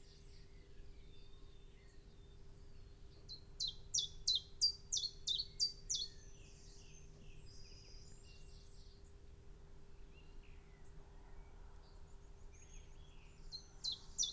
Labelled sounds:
Common Chiffchaff (Phylloscopus collybita)
- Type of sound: song